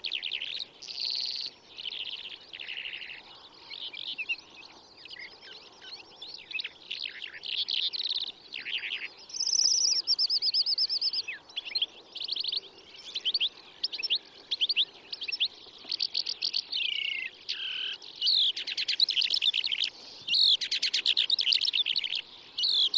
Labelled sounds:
Calandra Lark (Melanocorypha calandra)